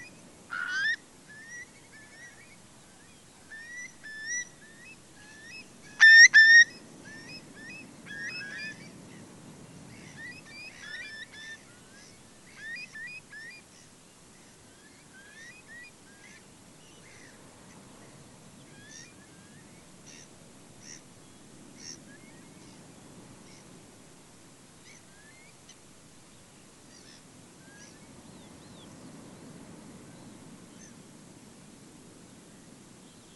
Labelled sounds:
Eurasian Curlew (Numenius arquata)
- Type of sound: nocturnal flight call